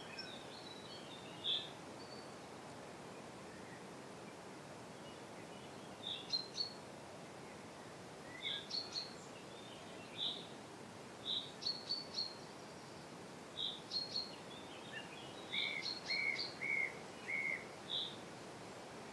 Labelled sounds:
Common Chaffinch (Fringilla coelebs)
- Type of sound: call